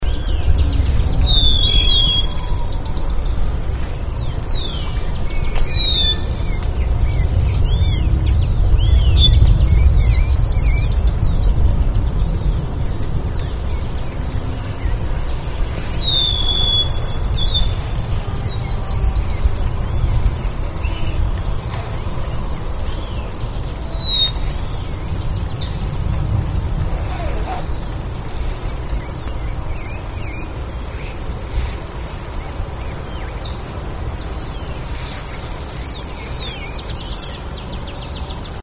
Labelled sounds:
Yellow-hooded Blackbird (Chrysomus icterocephalus)
- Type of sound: song
- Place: Cerro de la Conejera (Bogota), Colombia
- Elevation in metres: 2500
- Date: 2009-07-03 07:00